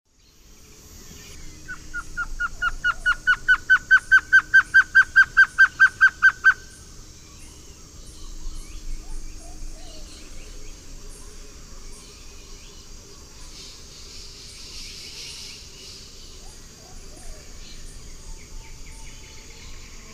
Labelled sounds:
Blue-crowned Trogon (Trogon curucui)
- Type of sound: song
- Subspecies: peruvianus
- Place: Sucumbíos: 'Sacha Lodge', n bank Río Napo, Ecuador
- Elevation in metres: 220